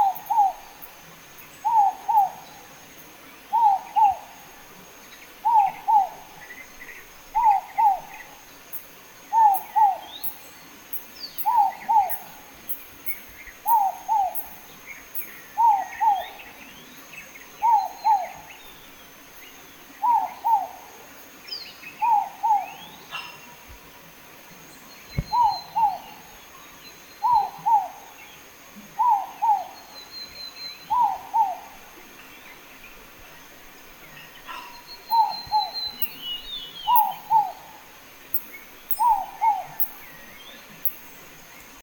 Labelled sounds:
Inca Dove (Columbina inca)
- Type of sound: song